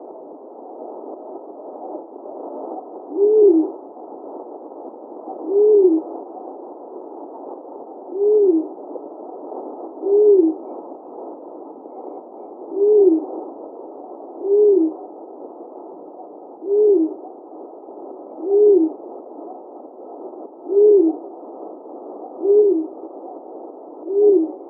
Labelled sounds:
Yellow-breasted Fruit Dove (Ptilinopus occipitalis)
- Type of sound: song
- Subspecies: occipitalis
- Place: Real, Quezon, Calabarzon, Philippines
- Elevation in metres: 700
- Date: 2019-04-05 15:00
- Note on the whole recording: Hi-Pass Lo-Pass filters